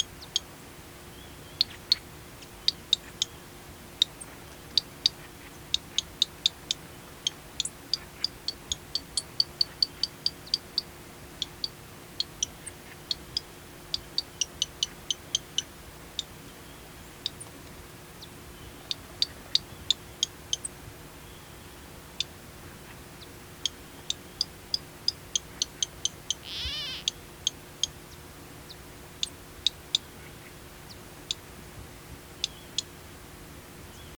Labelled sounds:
Streak-fronted Thornbird (Phacellodomus striaticeps)